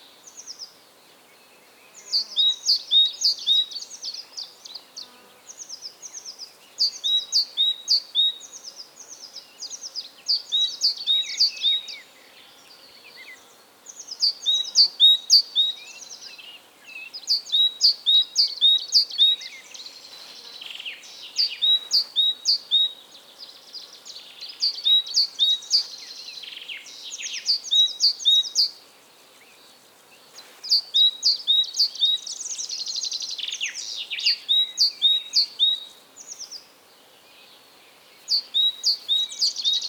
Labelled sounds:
Great Tit (Parus major)
- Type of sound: song